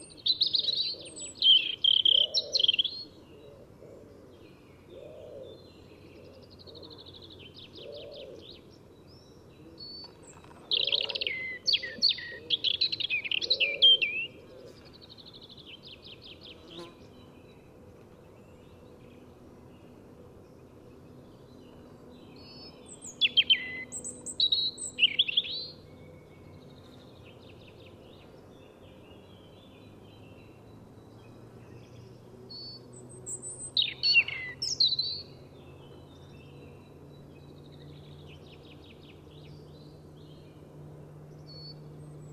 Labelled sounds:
European Robin (Erithacus rubecula)
- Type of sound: song